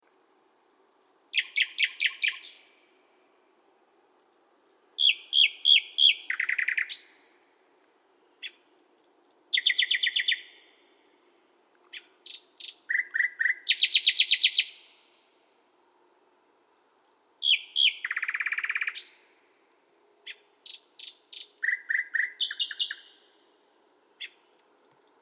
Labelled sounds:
Common Nightingale (Luscinia megarhynchos)
- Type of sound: song
- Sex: male
- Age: adult
- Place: Hamar, Hedmark, Norway
- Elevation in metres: 200
- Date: 2022-05-19 00:24